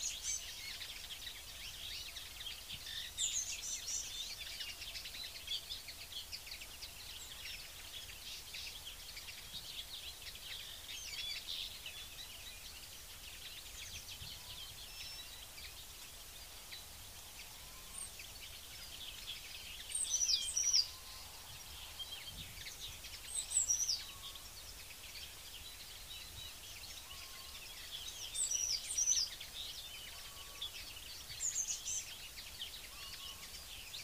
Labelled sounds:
Common Linnet (Linaria cannabina)